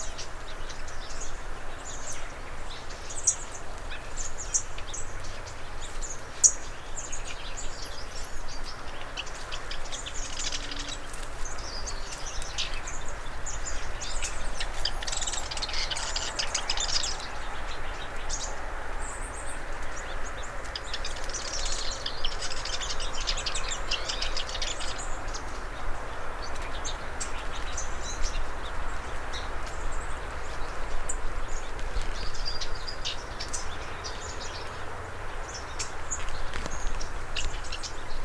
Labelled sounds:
Marsh Wren (Cistothorus palustris)